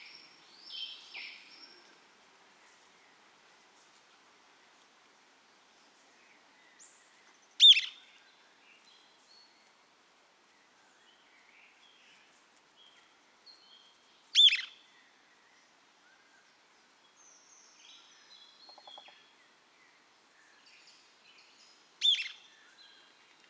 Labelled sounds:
Scaled Woodcreeper (Lepidocolaptes squamatus)
- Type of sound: call